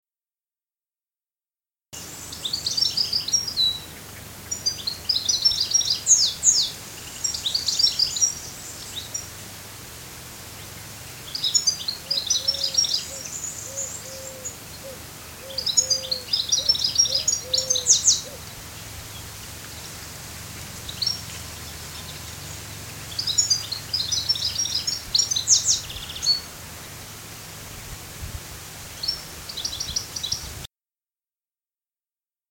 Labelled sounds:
European Goldfinch (Carduelis carduelis)
- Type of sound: song
- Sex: male
- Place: Luz de Tavira (near Santa Luzia), Tavira, Faro, Portugal
- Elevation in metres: 10
- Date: 2018-07-02 15:30